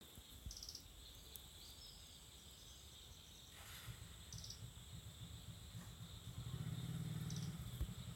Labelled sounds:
Red-breasted Flycatcher (Ficedula parva)
- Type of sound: call
- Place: Yeddumailaram, Medak, Telangana, India
- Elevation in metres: 600
- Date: 2015-01-15 17:30
- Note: There were two males calling from different locations in the same vicinity. This one was closer and was running sorties catching insects from the ground and flying back to perch, calling frequently